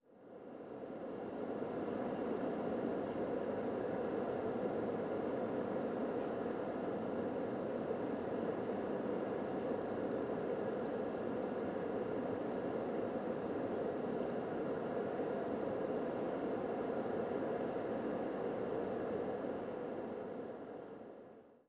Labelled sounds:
European Rock Pipit (Anthus petrosus)
- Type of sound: nocturnal flight call
- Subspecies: littoralis
- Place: Landsort, Nynäshamn Municipality, Stockholms län, Sweden
- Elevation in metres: 10
- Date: 2023-09-29 01:30
- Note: Rare nocturnal recording at this site